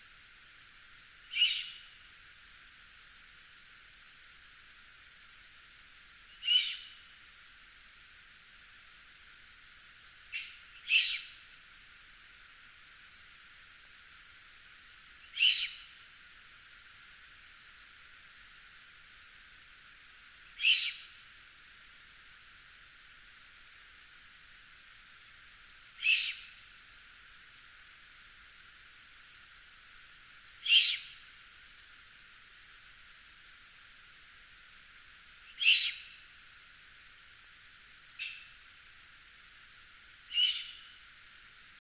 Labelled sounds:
Eurasian Eagle-Owl (Bubo bubo)
- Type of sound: Call from juvenile